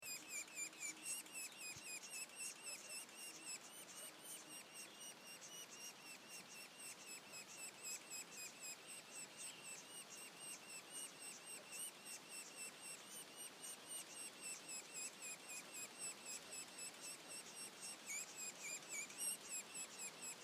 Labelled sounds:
Red-naped Sapsucker (Sphyrapicus nuchalis)
- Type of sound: begging call
- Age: juvenile
- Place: Columbine Campground vicinity, Nye County, Nevada, United States
- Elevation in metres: 2600
- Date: 2015-07-05 15:30
- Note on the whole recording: This is a cavity full of nestlings about 6ft up an Aspen who were being fed about every minute or two by there parents and the begging was constant, from dawn to dusk